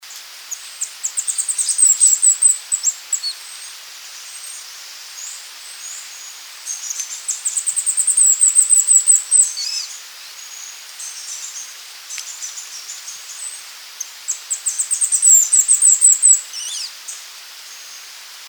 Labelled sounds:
Montane Woodcreeper (Lepidocolaptes lacrymiger)
- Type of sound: song
- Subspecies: aequatorialis
- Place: Tandayapa Bird Lodge, Tandayapa Valley, Pichincha, Ecuador
- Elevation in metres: 1750
- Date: 2003-06-20 06:15